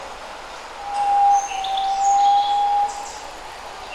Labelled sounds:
Slaty-breasted Tinamou (Crypturellus boucardi)
- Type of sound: song
- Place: Palenque ruins, Chiapas, Mexico
- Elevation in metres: 50
- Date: 2003-04-08 09:00
- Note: ID certainty 100%. (Archiv. tape 162 side B track 11 seq. C)